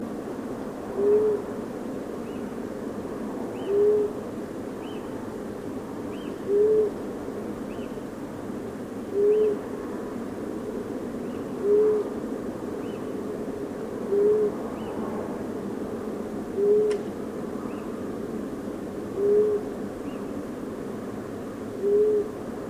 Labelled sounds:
Long-eared Owl (Asio otus)
- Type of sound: call
- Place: Driel, Overbetuwe, Gelderland, Netherlands
- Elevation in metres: 10
- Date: 2018-05-02 02:45